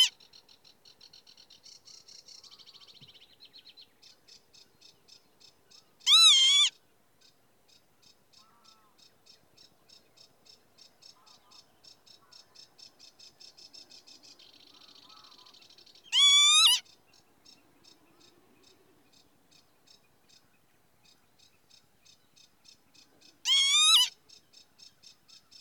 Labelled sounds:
Northern Lapwing (Vanellus vanellus)
- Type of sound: call